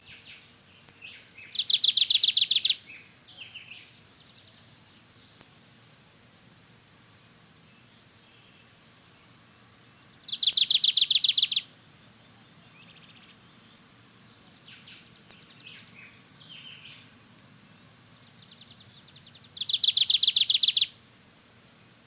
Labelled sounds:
Lesson's Seedeater (Sporophila bouvronides)
- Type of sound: song
- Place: Canoabo area, Carabobo, Venezuela
- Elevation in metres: 200
- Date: 2002-08-10 08:00
- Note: ID certainty 100%. (Archiv. tape 160 side A track 38 seq. A)